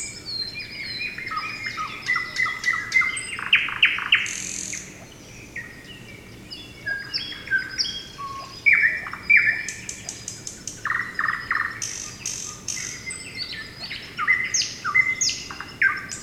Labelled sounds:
Thrush Nightingale (Luscinia luscinia)
- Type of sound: song